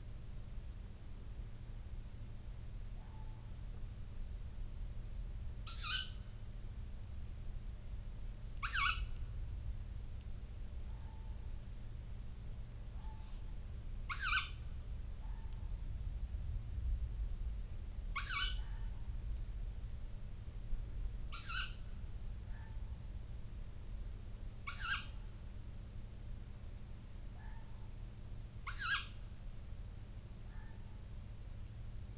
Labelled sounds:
Tawny Owl (Strix aluco)
- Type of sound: call